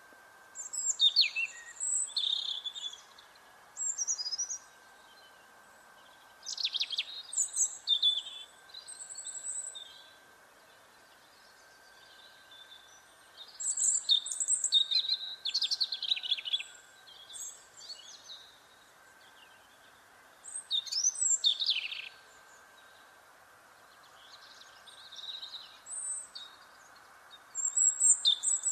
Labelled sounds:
European Robin (Erithacus rubecula)